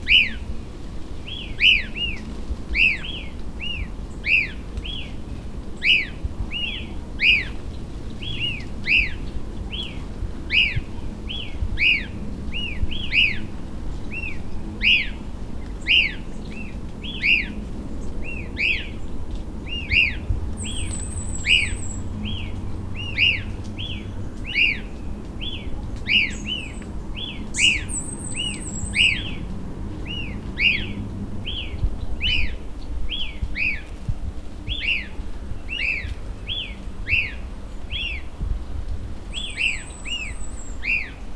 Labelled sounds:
White-crested Elaenia (Elaenia albiceps)
- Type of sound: song